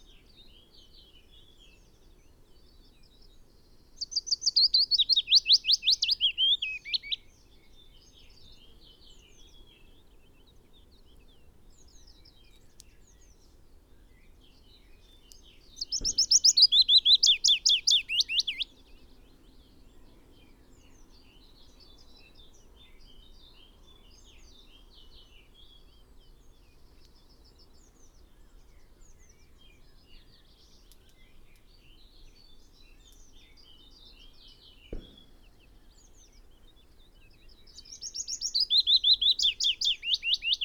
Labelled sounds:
Willow Warbler (Phylloscopus trochilus)